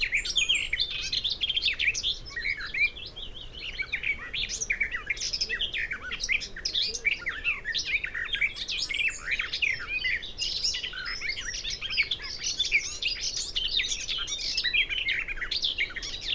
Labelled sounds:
Garden Warbler (Sylvia borin)
- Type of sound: song